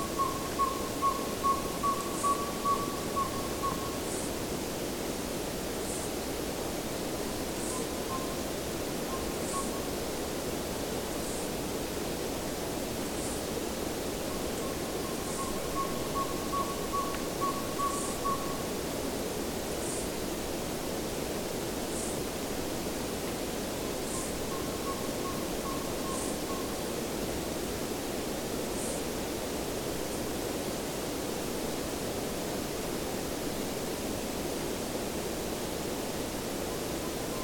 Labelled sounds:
Northern Saw-whet Owl (Aegolius acadicus)